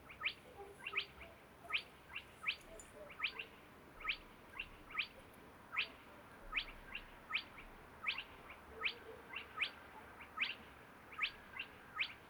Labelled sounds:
Spotted Crake (Porzana porzana)
- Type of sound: song
- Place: Gmina Białowieża (near Białowieża), hajnowski, podlaskie, Poland
- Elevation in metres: 150
- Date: 2019-04-16 21:30